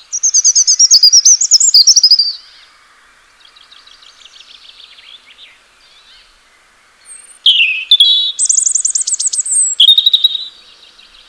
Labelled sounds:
European Robin (Erithacus rubecula)
- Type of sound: song